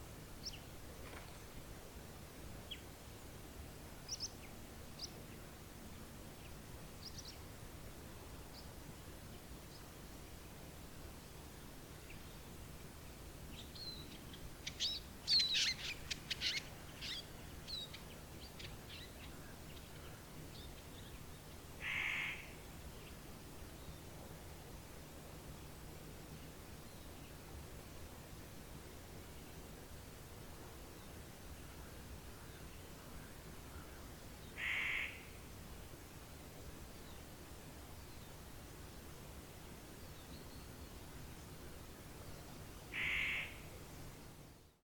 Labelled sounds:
Spotted Nutcracker (Nucifraga caryocatactes)
- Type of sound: call